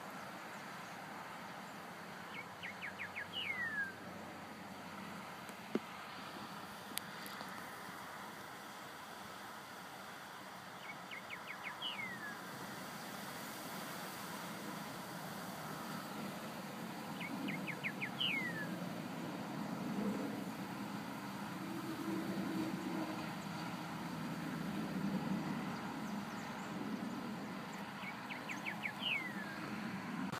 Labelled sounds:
Blue-grey Saltator (Saltator coerulescens)
- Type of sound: song
- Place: Provincia de Ignacio Warnes, Santa Cruz, Bolivia
- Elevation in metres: 380
- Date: 2015-12-13 07:30
- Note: In a patch of brushy vegetation along the access road to the airport. Never could see the bird. ID suggestions welcome!!